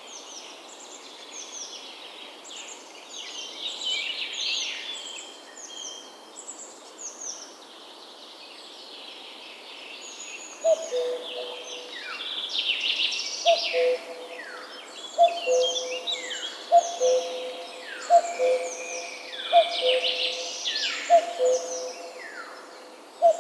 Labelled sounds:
Common Cuckoo (Cuculus canorus)
- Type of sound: song